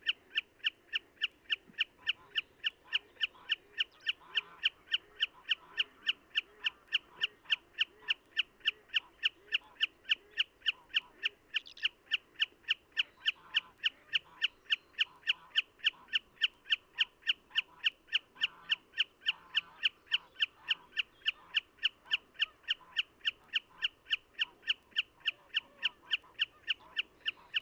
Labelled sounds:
Common Snipe (Gallinago gallinago)